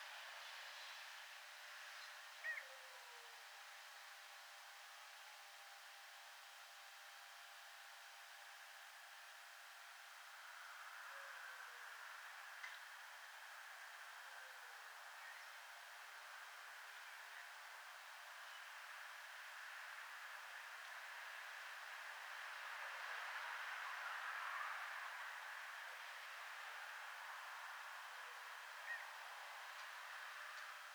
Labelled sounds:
Little Bittern (Ixobrychus minutus)
- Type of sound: flight call, nocturnal flight call
- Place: Aljarafe (near Sanlúcar la Mayor), Sevilla, Andalucía, Spain
- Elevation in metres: 140
- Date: 2023-06-05 00:15